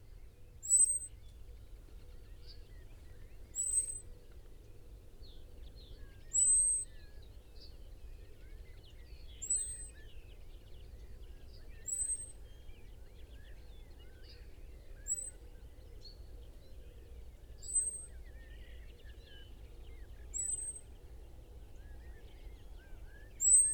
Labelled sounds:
Common Blackbird (Turdus merula)